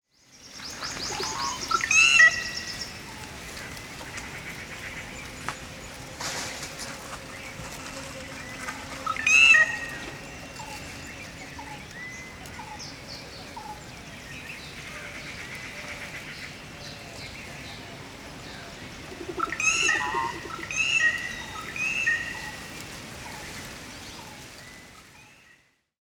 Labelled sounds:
Rufous Treepie (Dendrocitta vagabunda)
- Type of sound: song
- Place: Bardiya National Park, Bardiya, Lumbini Province, Nepal
- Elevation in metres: 170
- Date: 2023-02-25 10:00